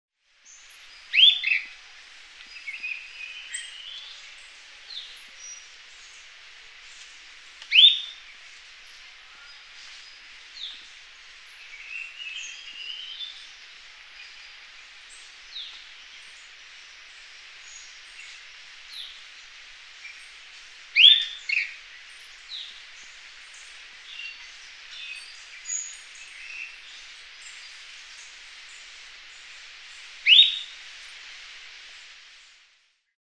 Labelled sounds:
Sooty-headed Tyrannulet (Phyllomyias griseiceps)
- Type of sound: call
- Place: Yacambu NP, Lara 1300 -, Venezuela
- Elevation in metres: 1750
- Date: 1997-03-08 12:00